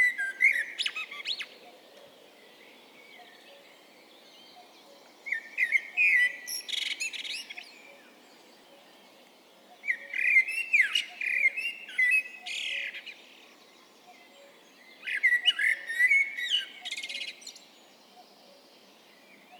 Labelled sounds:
Common Blackbird (Turdus merula)
- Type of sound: song